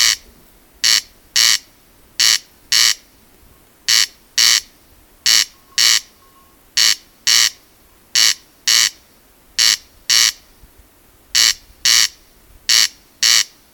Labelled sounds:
Corn Crake (Crex crex)
- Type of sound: song